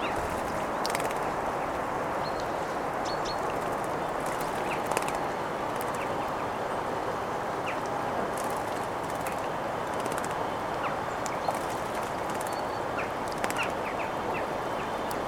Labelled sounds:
Eurasian Bullfinch (Pyrrhula pyrrhula)
- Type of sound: wingbeats of bathing